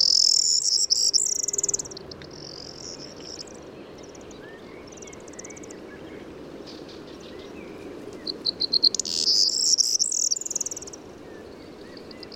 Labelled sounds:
Corn Bunting (Emberiza calandra)
- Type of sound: song